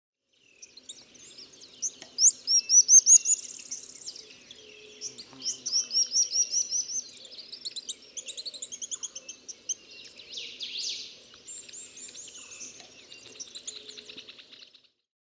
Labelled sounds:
Crowned Slaty Flycatcher (Griseotyrannus aurantioatrocristatus)